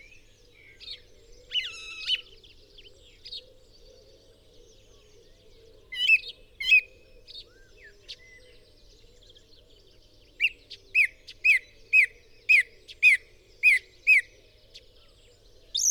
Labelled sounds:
Song Thrush (Turdus philomelos)
- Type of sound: song